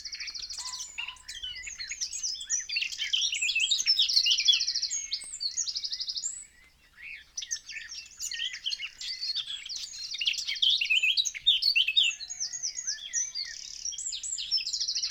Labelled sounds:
Eurasian Blackcap (Sylvia atricapilla)
- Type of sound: song